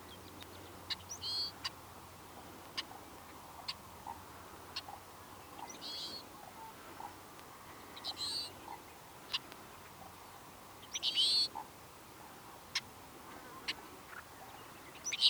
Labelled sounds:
Brewer's Blackbird (Euphagus cyanocephalus)